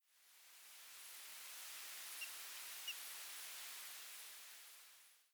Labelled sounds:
Water Rail (Rallus aquaticus)
- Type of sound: flight call
- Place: Gmina Ustrzyki Dolne (near Brzegi Dolne), bieszczadzki, Województwo podkarpackie, Poland
- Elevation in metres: 440
- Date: 2019-08-03 02:19
- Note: Recorded at night, small mountain village, high pass filter 2000 Hz 12 dB, ZOOM H1